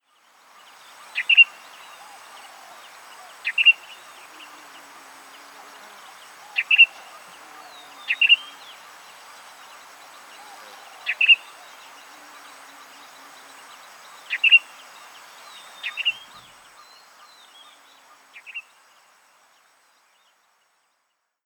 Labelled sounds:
Sooty-headed Bulbul (Pycnonotus aurigaster)
- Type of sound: song
- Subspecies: klossi
- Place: Lai Ngao (near Muang Yai), Wiang Kaen District, Chiang Rai, Thailand
- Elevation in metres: 340
- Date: 2023-05-18 18:23